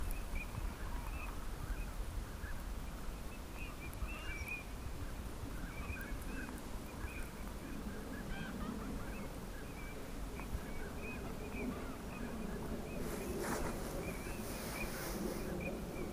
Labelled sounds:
Green-winged Teal (Anas carolinensis)
- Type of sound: call
- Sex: female, male
- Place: Bombay Hook NWR, Kent, Delaware, United States
- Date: 2012-03-04 14:00
- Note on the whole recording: Males and females calling. In a large mixed flock with Northern Pintails and Mallards. Northern Pintail is very prominant in the recording as well. Not seen well